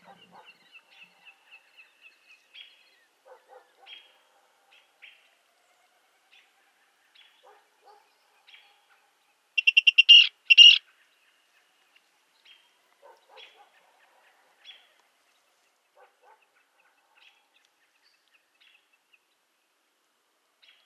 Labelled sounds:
Virginia Rail (Rallus limicola)
- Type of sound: call